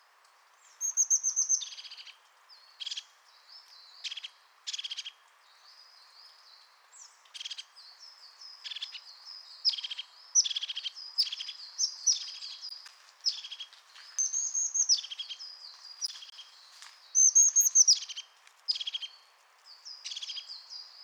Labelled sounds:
European Crested Tit (Lophophanes cristatus)
- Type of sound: call, song
- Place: Valleraugue, Gard, Occitanie, France
- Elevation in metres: 1600
- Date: 2021-02-11 15:14